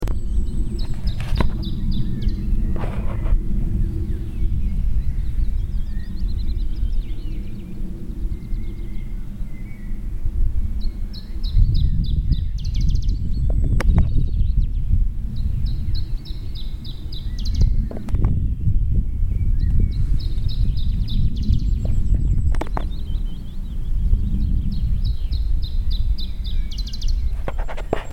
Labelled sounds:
Iberian Chiffchaff (Phylloscopus ibericus)
- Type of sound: song
- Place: Freudenstadt (near Baiersbronn), Karlsruhe, Baden-Württemberg, Germany
- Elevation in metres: 1000
- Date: 2018-05-21 10:30